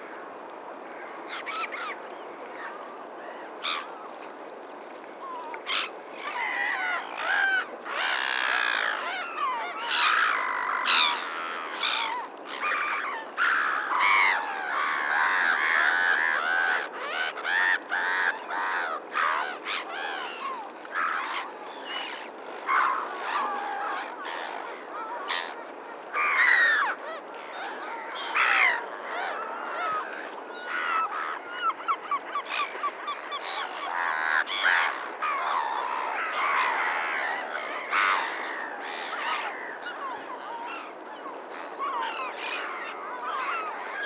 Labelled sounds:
Black-headed Gull (Chroicocephalus ridibundus)